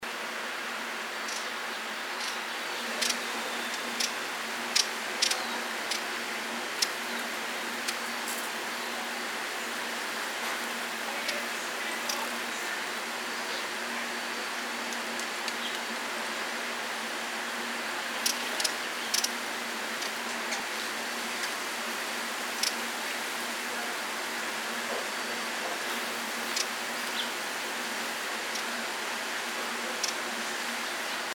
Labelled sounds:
Broad-billed Hummingbird (Cynanthus latirostris)
- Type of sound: call
- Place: SW Patagonia, Arizona, United States
- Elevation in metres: 1200
- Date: 2012-08-25 16:30
- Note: Calls from two birds (sex not noted) at feeders at ranch house